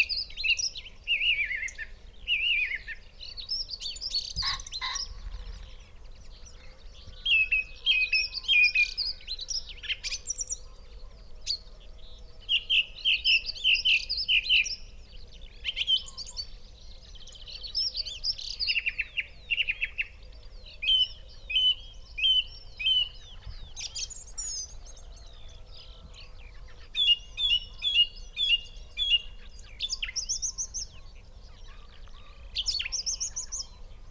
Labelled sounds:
Song Thrush (Turdus philomelos)
- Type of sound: song